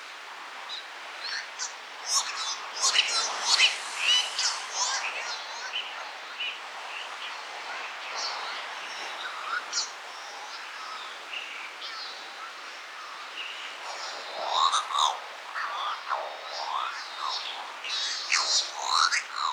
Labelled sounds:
Scopoli's Shearwater (Calonectris diomedea)